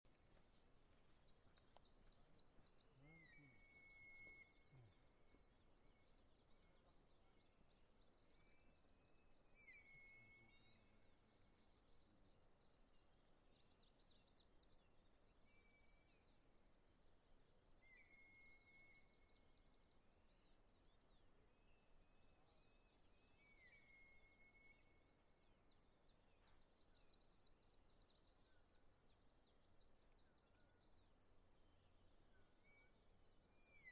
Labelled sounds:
Chinese Monal (Lophophorus lhuysii)
- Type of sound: song
- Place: near Huayanzi tunnel, Balang Shan, Sichuan, China
- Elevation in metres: 3500
- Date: 2016-05-23 08:00
- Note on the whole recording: Male singing from rock on a steep hillside just below the tunnel, c. 150 m away from me, in the presence of a relatively nearby female